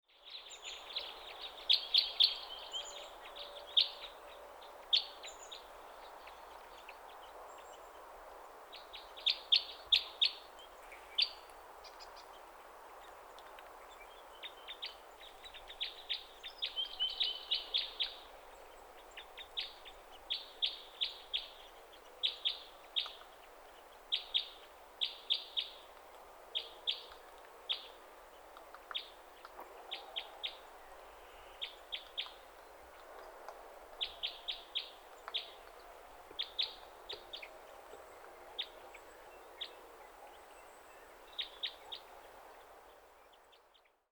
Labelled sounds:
Red Crossbill (Loxia curvirostra)
- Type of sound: call, flight call
- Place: Gmina Lipowiec Kościelny, Mława County, Masovian Voivodeship, Poland
- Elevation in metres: 160
- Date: 2014-02-24 13:00